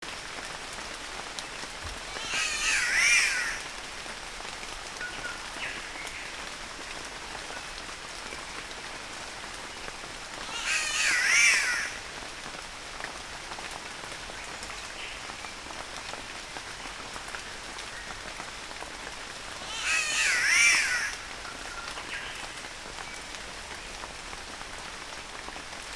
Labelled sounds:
Spotted Catbird (Ailuroedus maculosus)
- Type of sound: song
- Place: Kingfisher Park, Julatten Atherton Tableland Qld, Australia
- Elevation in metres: 420
- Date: 2011-11-10 05:30